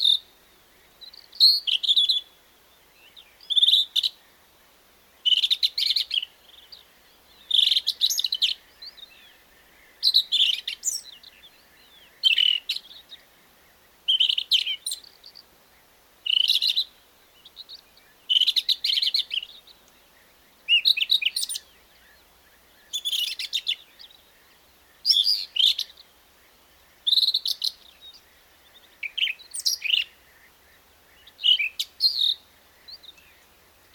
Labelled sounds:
Rufous-tailed Scrub Robin (Cercotrichas galactotes)
- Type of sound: song